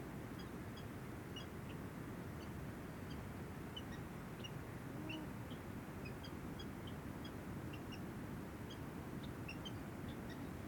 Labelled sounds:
Water Rail (Rallus aquaticus)